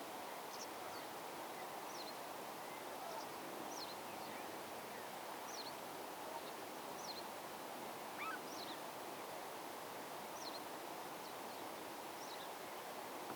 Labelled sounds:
Common Gull (Larus canus)
- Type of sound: call